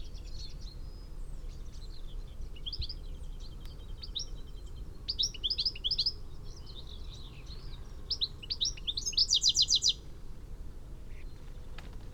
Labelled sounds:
European Goldfinch (Carduelis carduelis)